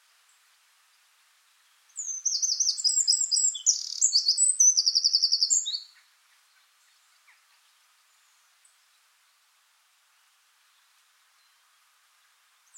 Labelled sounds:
Eurasian Wren (Troglodytes troglodytes)
- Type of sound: song
- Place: Underhill Farm, Peak National Park, Staffordshire, England, United Kingdom
- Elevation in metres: 340
- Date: 2017-08-26 13:00
- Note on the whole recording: Two birds low in hawthorn and on drystone wall, some flight song given